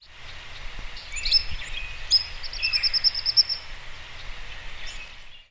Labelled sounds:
Solitary Sandpiper (Tringa solitaria)
- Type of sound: alarm call, threat call
- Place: Norristown, Montgomery County, Pennsylvania, United States
- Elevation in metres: 30
- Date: 2014-05-04 09:00